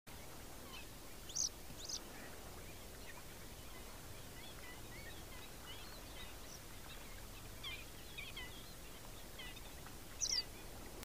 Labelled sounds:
Western Yellow Wagtail (Motacilla flava)
- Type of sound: call, flight call
- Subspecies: iberiae
- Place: salinas de bonanza, sanlúcar de barrameda, cádiz, andalucía, Spain
- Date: 2016-06-18